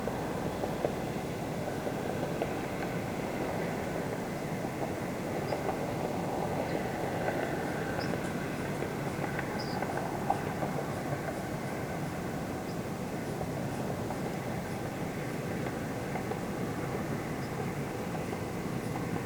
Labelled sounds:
Ortolan Bunting (Emberiza hortulana)
- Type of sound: nocturnal flight call
- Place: Moeskroen, Henegouwen, Waals Gewest, Belgium
- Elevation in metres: 30
- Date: 2020-04-27 00:17